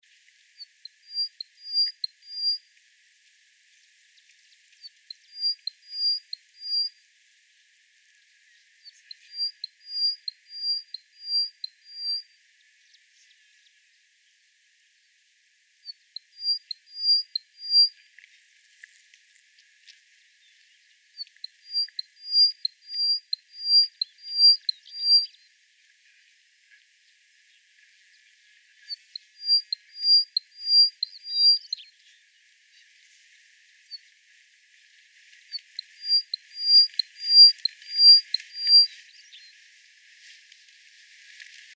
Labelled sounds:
Upland Pipit (Anthus sylvanus)
- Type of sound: song
- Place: Kunming Shi, Yunnan Sheng, China
- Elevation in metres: 2700
- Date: 2021-04-25 17:32